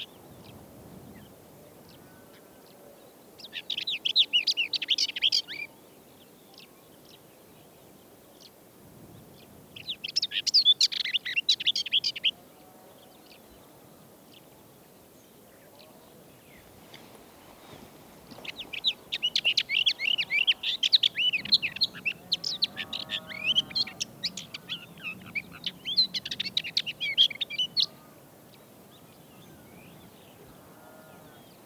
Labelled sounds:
Lesser Whitethroat (Curruca curruca)
- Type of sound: song